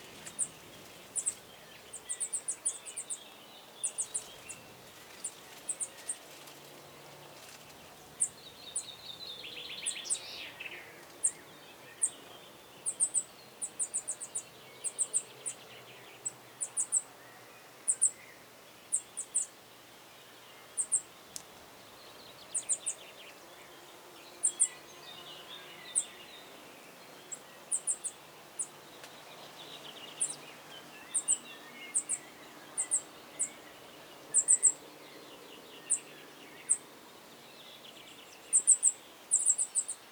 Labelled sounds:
Goldcrest (Regulus regulus)